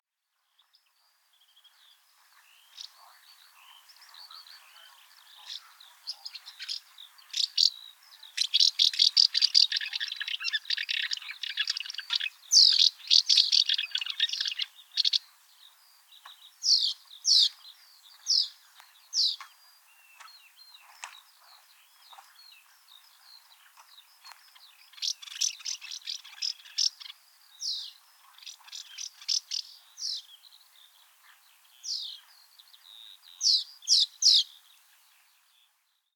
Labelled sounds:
Common House Martin (Delichon urbicum)
- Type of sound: begging call, call, flight call, song
- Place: OTTENBY, Mörbylånga Municipality, Kalmar län, Sweden
- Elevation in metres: 0
- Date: 2024-04-27 13:01